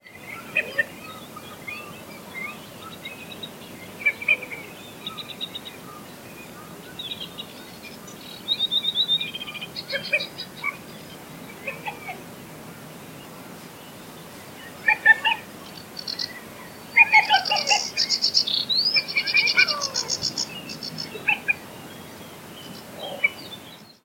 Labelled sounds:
Common Pochard (Aythya ferina)
- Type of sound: call
- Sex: female
- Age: adult
- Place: Arrondissement du Blanc (near Rosnay), Indre, Centre-Val de Loire, France
- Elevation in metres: 100
- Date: 2022-05-28 10:00